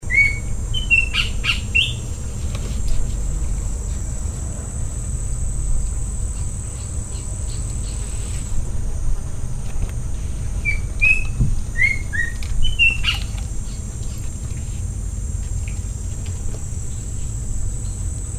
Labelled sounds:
Yellow Oriole (Icterus nigrogularis)
- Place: Arauca, Laguna Rodriguera, Colombia
- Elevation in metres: 100
- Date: 2012-06-05 08:52